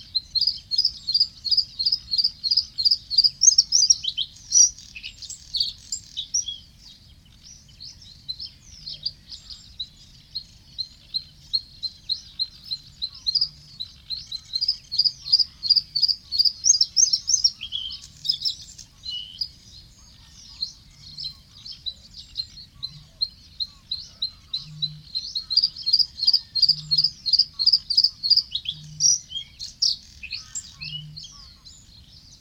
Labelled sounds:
Bluethroat (Luscinia svecica)
- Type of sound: song